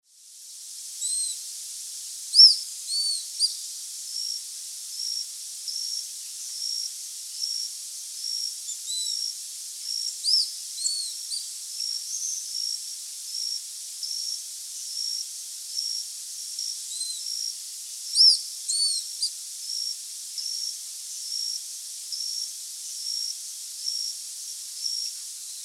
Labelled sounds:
Rufous-thighed Kite (Harpagus diodon)
- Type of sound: call
- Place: Praia do Felix, Ubatuba, Sao Paulo, Brazil
- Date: 2004-02-18